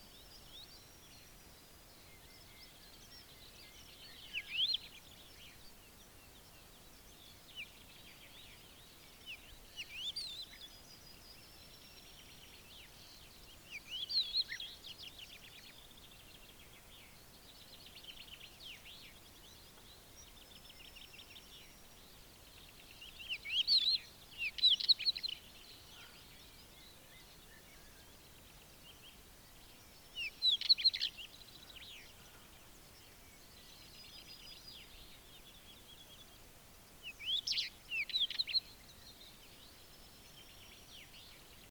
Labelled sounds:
Northern Wheatear (Oenanthe oenanthe)
- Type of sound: song